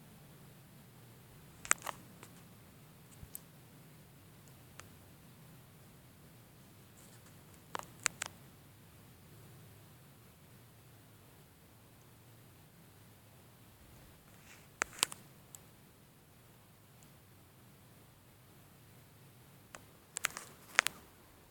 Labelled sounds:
Cream-colored Courser (Cursorius cursor)
- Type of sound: alarm call